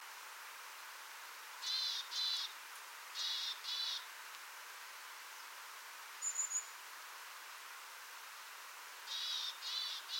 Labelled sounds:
Willow Tit (Poecile montanus)
- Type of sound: call
- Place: Straumsbukta SNI, Norway
- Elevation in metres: 10
- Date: 2017-11-05 11:00
- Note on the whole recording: Zoom H5 Telinga stereo Pro-X, -1C and clear skies no wind. Distant bird